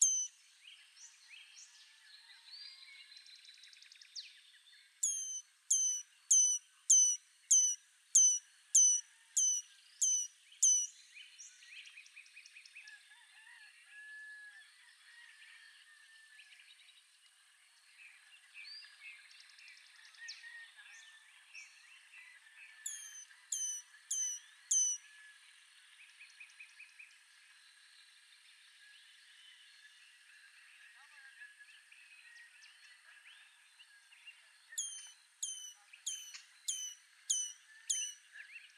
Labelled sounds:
Violet-crowned Hummingbird (Leucolia violiceps)
- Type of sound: song